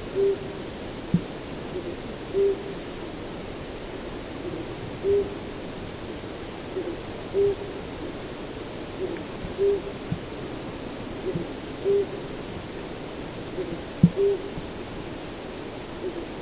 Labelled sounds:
Flammulated Owl (Psiloscops flammeolus)
- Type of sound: call